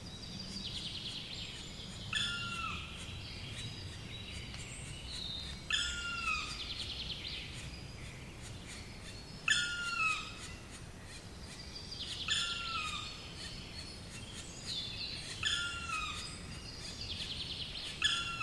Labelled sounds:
Black Woodpecker (Dryocopus martius)
- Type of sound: begging call, call, hatchling or nestling
- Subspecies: martius
- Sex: male
- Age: adult, nestling
- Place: Nagyoroszi, Rétság District, Nógrád County, Hungary
- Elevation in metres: 400
- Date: 2019-05-19 10:00
- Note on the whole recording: No modification. The adult male called repeatedly next to the nesthole in deciduous woodland. A nestling can be heard briefly from about 10 seconds to 40 seconds